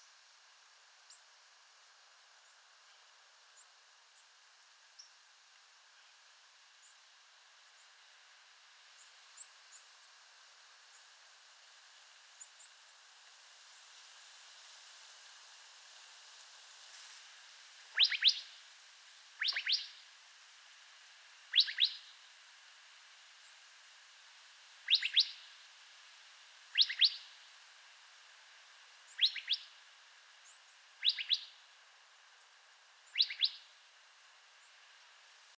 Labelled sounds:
Curve-billed Thrasher (Toxostoma curvirostre)